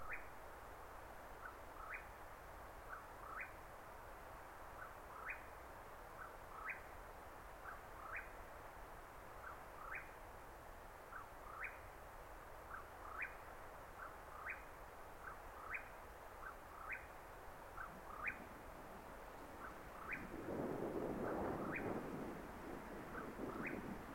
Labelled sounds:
Mexican Whip-poor-will (Antrostomus arizonae)
- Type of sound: call
- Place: Green Canyon, San Bernardino National Forest (near Big Bear), San Bernardino County, California, United States
- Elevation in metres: 2300
- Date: 2013-05-21 21:55
- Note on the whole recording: The bird was calling while perched on a snag about 40 meters from the edge of the road where I stood while recording it. I could see its eye shine with a headlamp and I could also see the bird's silhouette against the bright moonlit sky with binoculars. The bird flew out several times and returned to the same perch. It also perched silently for up to several minutes at a time. Conditions were quite windy, probably 3-4 on the Beaufort scale, with branches and even whole trees swaying. Among the recordings I obtained, this one had the strongest signal-to-noise ratios and (for the most part) the least interference due to wind. Habitat: mixed conifers such as white firs and pines (Jeffrey and/or Ponderosa), some willows along a creek, and open areas among the trees. The Moon was 3/4 full tonight. Skies were clear. Temperature was about 13 deg C. There were a lot of bugs in the air. Recorded with an Olympus LS-10S equipped with a Sennheiser MKE-400 short shotgun microphone